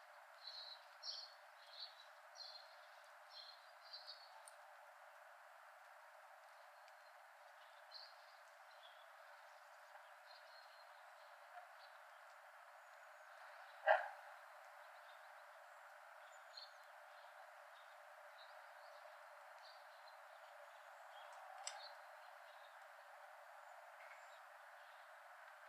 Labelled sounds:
Eurasian Tree Sparrow (Passer montanus)